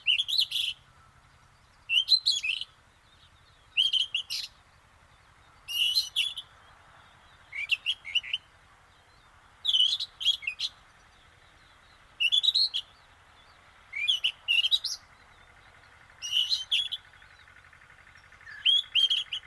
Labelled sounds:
Rufous-tailed Scrub Robin (Cercotrichas galactotes)
- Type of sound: song